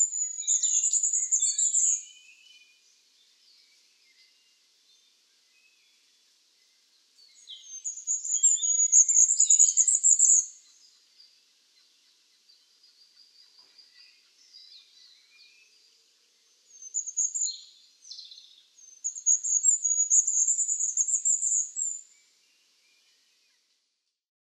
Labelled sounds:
Madeira Firecrest (Regulus madeirensis)
- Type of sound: song